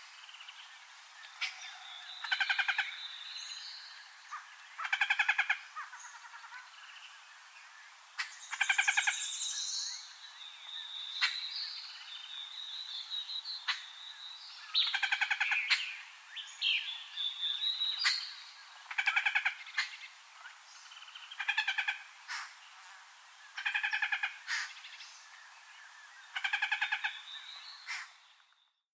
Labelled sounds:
Henna-hooded Foliage-gleaner (Clibanornis erythrocephalus)
- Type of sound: song